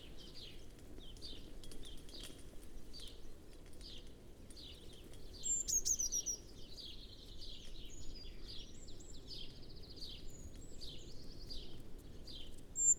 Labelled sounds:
Eurasian Blue Tit (Cyanistes caeruleus)
- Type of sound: call